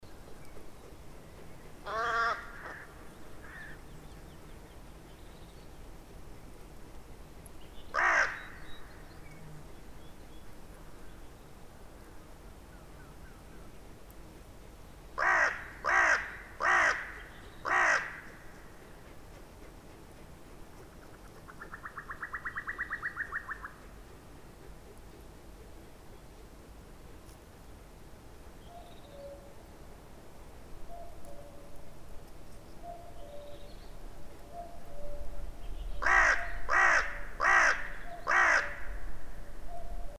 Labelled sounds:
Carrion Crow (Corvus corone)
- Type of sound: call
- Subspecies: orientalis
- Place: Terkhiin Tsagaan Nuur, Mongolia
- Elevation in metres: 2100
- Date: 2013-06-06 17:28